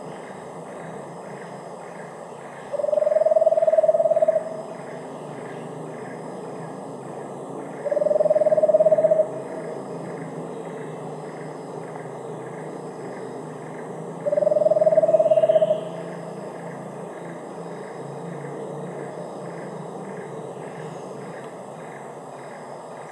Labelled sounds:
Golden-whiskered Barbet (Psilopogon chrysopogon)